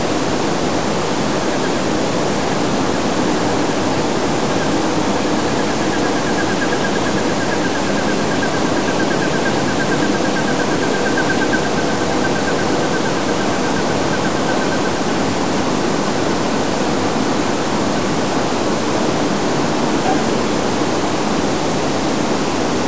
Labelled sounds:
Common Goldeneye (Bucephala clangula)
- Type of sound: wing-noise
- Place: Amersfoort, Amersfoort, Utrecht, Netherlands
- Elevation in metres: 10
- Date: 2018-02-21 01:50